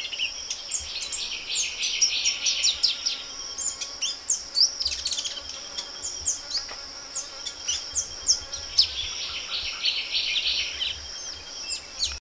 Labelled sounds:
Johanna's Sunbird (Cinnyris johannae)
- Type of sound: song